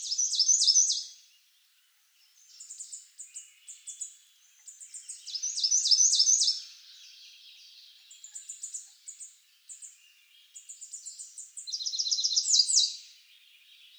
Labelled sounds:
American Redstart (Setophaga ruticilla)
- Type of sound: song